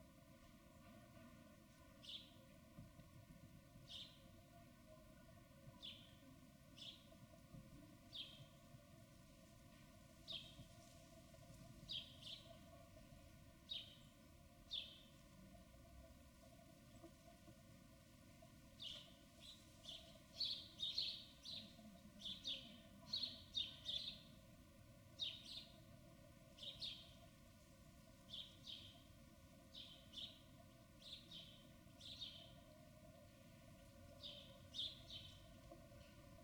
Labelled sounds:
House Sparrow (Passer domesticus)